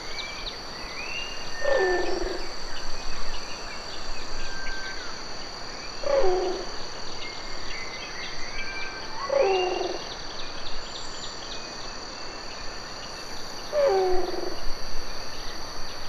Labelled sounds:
Great Blue Turaco (Corythaeola cristata)
- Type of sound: call
- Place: Mainaro, Kibale National Park, Kamwenge, Western Region, Uganda
- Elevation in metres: 1200
- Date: 2013-03-17 07:45